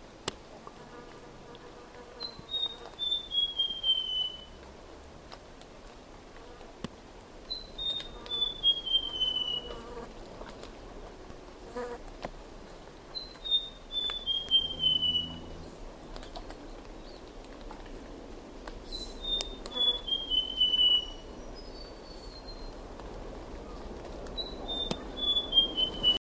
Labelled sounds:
Papuan Logrunner (Orthonyx novaeguineae)
- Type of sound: call